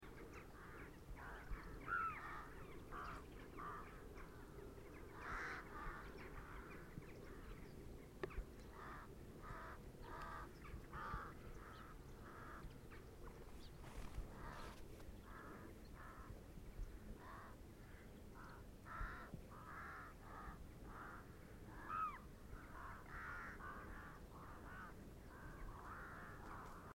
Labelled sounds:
Rook (Corvus frugilegus)
- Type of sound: flight call
- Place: Hamsterreservaat Sibbe, Limburg, Netherlands
- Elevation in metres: 200
- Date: 2009-01-11
- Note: including Crane-like flight call